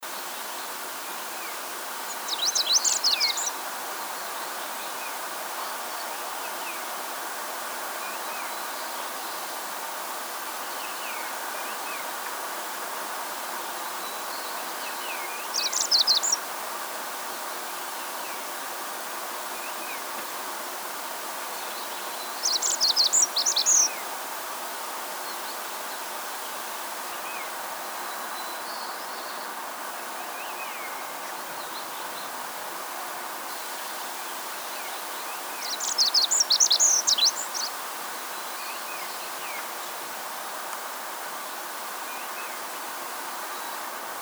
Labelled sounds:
Olive-backed Pipit (Anthus hodgsoni)
- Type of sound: flight call, song
- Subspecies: hodgsoni
- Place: Wolong-Balangshan Rd, bends below tunnel, Sichuan, China
- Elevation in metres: 3000
- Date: 2014-06-05 10:09
- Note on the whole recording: Singing from a perch on the pinnacle of a tall coniferous tree, with a few flight calls at the very end of the cut. This is the same bird as on XC183342